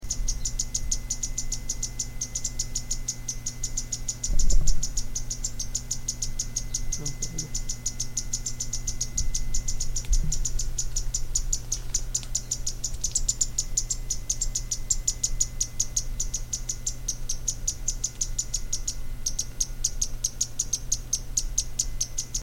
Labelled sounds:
Violet-capped Woodnymph (Thalurania glaucopis)
- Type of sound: song
- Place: Gleba maior Reserva Biológica Estadual do Sassafrás, Doutor Pedrinho, Santa Catarina, Brazil
- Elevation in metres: 920
- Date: 2008-08-15